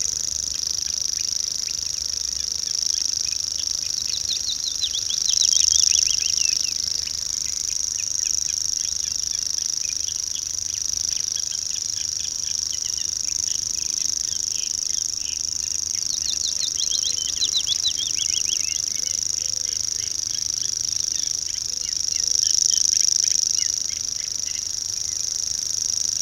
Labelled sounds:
Common Grasshopper Warbler (Locustella naevia)
- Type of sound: song